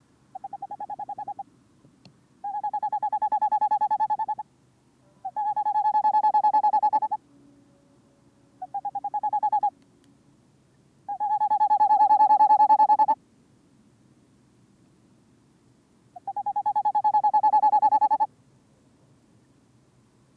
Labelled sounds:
Tawny Owl (Strix aluco)
- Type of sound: call
- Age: adult
- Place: Great Britain (near Hessay), York, England, United Kingdom
- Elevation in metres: 20
- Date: 2021-03-08 21:40
- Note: bubbling call in nest cavity in hollow tree, very close, mic <20cm from bird; probably male. Unprocessed